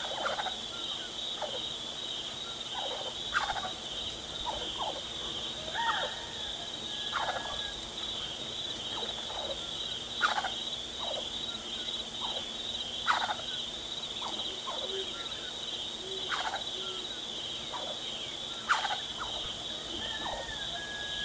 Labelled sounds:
Western Screech Owl (Megascops kennicottii)
- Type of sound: call